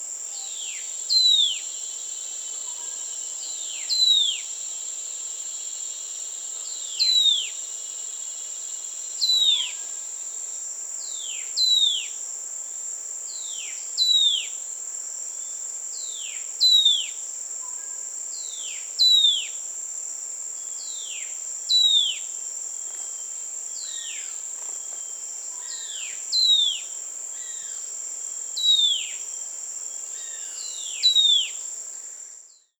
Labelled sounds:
Dot-backed Antbird (Hylophylax punctulatus)
- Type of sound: call
- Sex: female, male
- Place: Reserva Natural Palmarí, Rio Javarí, AM, Brazil
- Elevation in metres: 80
- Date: 2020-09-25 07:00